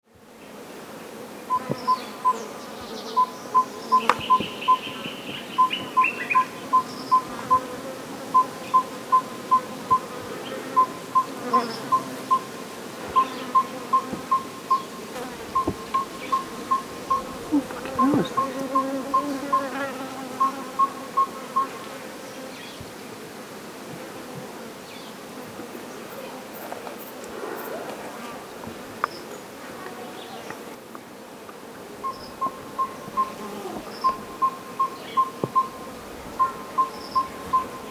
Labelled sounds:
Yellow-rumped Tinkerbird (Pogoniulus bilineatus)
- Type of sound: song
- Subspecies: jacksoni
- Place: Nykaweri Forest, Narok County, Kenya
- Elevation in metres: 1800
- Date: 2017-03-24 12:30